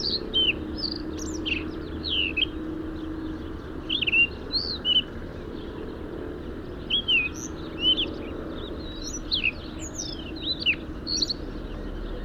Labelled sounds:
Rufous-tailed Scrub Robin (Cercotrichas galactotes)
- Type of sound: song